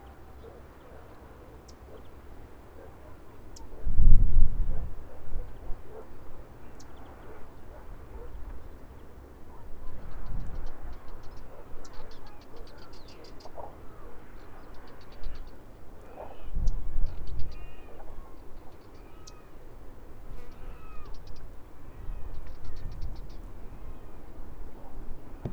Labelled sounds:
Spotted Flycatcher (Muscicapa striata)
- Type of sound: call